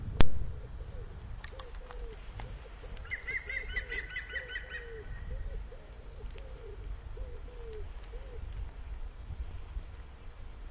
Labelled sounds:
European Green Woodpecker (Picus viridis)
- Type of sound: song
- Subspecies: viridis
- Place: Gmina Kęty (near Kęty), Powiat oświęcimski, Małopolskie, Poland
- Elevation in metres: 280
- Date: 2022-03-08 11:20
- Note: perching on a Larix tree